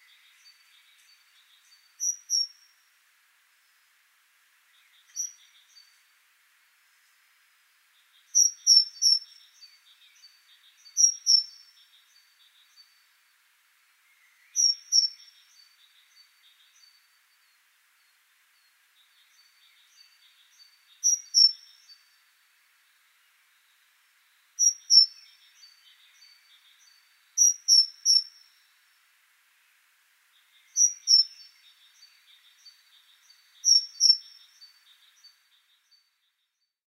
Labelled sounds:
Great Tit (Parus major)
- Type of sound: song